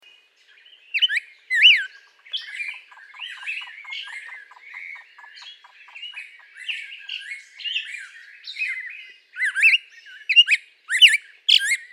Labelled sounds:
Yellow Grosbeak (Pheucticus chrysopeplus)
- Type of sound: song
- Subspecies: dilutus
- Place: Cañón Cieneguilla, Alamos, Sonora, MX, Mexico
- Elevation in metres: 400
- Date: 2019-07-25 05:18
- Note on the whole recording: adult male singing from an exposed perch, on dead branches sticking above the canopy, 12 m up